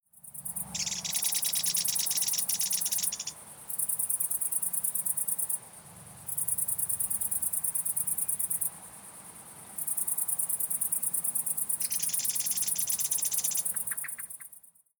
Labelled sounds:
Cetti's Warbler (Cettia cetti)
- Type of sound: alarm call
- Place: Martres-Tolosane, Haute-Garonne, Occitanie, France
- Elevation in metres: 260
- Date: 2023-06-14 21:05
- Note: High-pass filtered. zf8 + startech + em258 module (Bat Recorder)